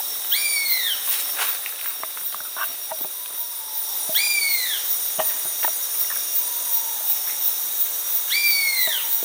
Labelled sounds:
Black-and-yellow Broadbill (Eurylaimus ochromalus)
- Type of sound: call
- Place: Danum Valley Field Centre, Sabah, Malaysia
- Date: 2019-09-26 12:01